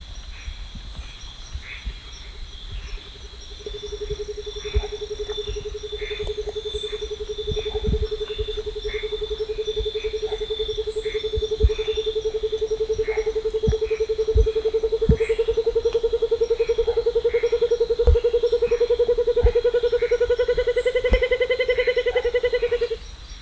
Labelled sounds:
White-fronted Scops Owl (Otus sagittatus)
- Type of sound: song
- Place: Kaeng Krachan National Park, Ban Krang, Thailand
- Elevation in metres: 320
- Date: 2015-01-29 05:30
- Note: Edited in Audacity with Amplify/Noise Reduction